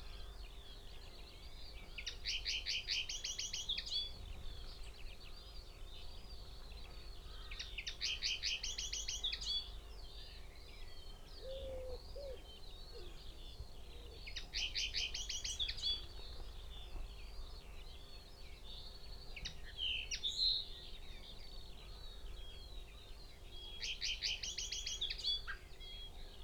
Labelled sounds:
Willow Warbler (Phylloscopus trochilus)